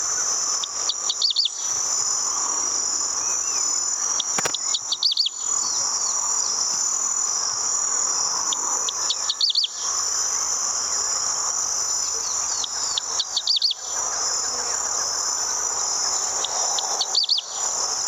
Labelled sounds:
Wedge-tailed Grass Finch (Emberizoides herbicola)
- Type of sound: song
- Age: adult
- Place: Matiti, French Guiana
- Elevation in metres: 10
- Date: 2023-02-18 07:10